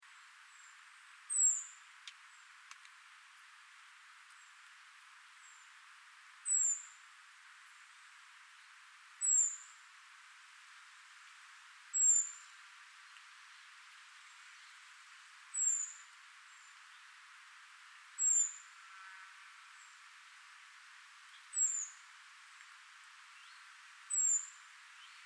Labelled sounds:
Eurasian Treecreeper (Certhia familiaris)
- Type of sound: call
- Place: Gmina Iłowo-Osada (near Iłowo-Osada), Działdowo County, Warmińsko-mazurskie, Poland
- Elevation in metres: 150
- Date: 2013-07-28 11:00
- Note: In mixed forest